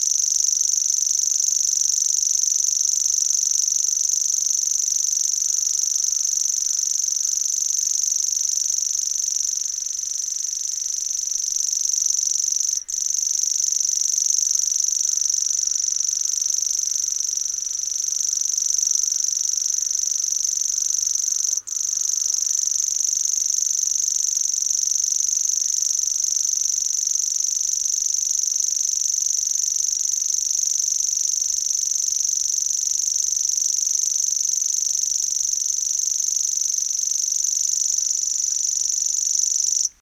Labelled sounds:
Common Grasshopper Warbler (Locustella naevia)
- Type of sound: song night